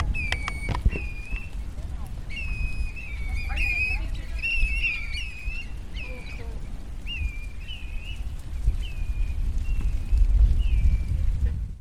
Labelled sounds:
Grey Plover (Pluvialis squatarola)
- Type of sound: song
- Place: Crandon Park, Key Biscayne, Miami-Dade County, Florida, United States
- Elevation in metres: 1
- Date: 2016-04-27 11:57
- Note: A flock of 14 birds were sitting on the beach with a few singing